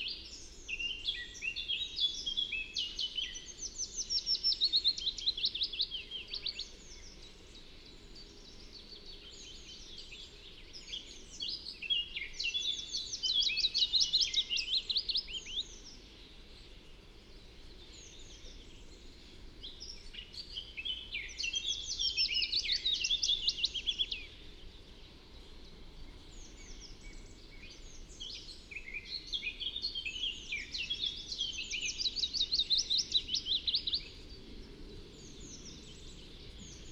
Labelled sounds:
Eurasian Blackcap (Sylvia atricapilla)
- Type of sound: song